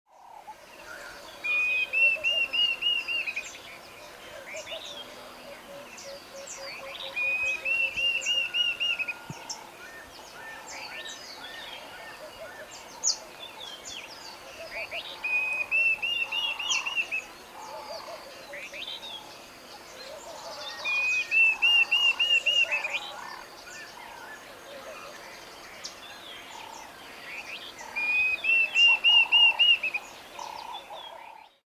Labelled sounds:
Diederik Cuckoo (Chrysococcyx caprius)
- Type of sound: song
- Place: Gembe Hills, Kenya
- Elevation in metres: 1350
- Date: 2017-11-28 10:00